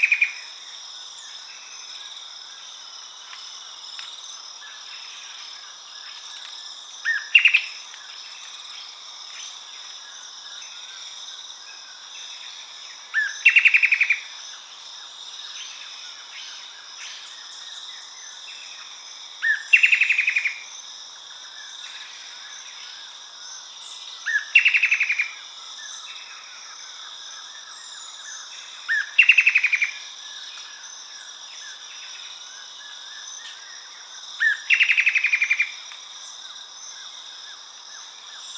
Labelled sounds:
Blackish Antbird (Cercomacroides nigrescens)
- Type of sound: song